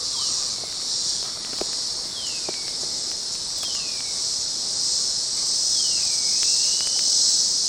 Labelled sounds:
White-eared Monarch (Carterornis leucotis)
- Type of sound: call
- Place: Iron Range National Park, QLD, Australia
- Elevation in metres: 90
- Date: 2020-01-09 16:00
- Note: This single rising call is a bit different to that given around Kuranda and had me puzzled initially